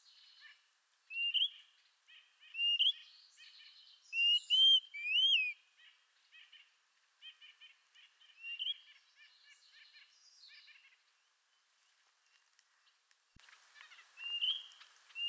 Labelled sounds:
Greater Pewee (Contopus pertinax)